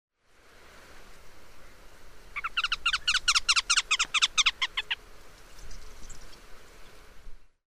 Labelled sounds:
Australian Crake (Porzana fluminea)
- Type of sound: call
- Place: Western Treatment Plant, Victoria, Australia
- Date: 2023-10-12 14:00